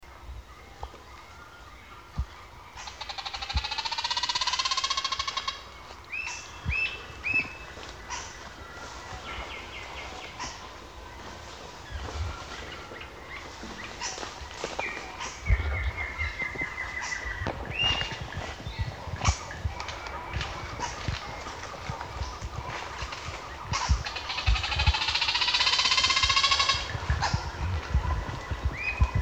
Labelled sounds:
Peruvian Recurvebill (Syndactyla ucayalae)
- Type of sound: call, song
- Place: Manu Wildlife Centre, Madre de Dios, Peru
- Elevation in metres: 320
- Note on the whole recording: Same pair as previous recording